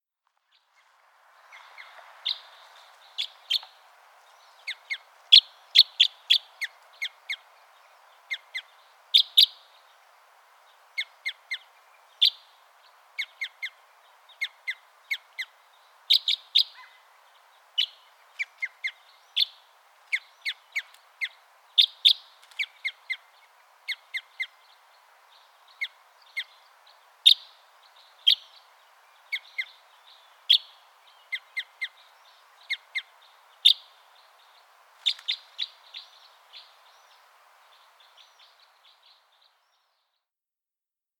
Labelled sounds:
Red Crossbill (Loxia curvirostra)
- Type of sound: call
- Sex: female
- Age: adult
- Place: Hällögern; Västerbotten, Sweden
- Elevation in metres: 0
- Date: 2020-07-29 10:00